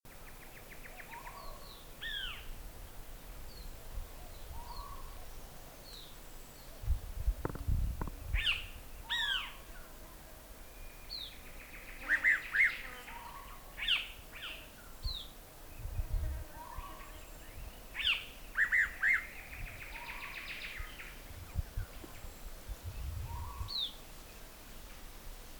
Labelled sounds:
Elegant Pitta (Pitta elegans)
- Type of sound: call, song
- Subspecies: elegans
- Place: Roti Island, Indonesia
- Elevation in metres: 90
- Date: 2013-12-14 16:36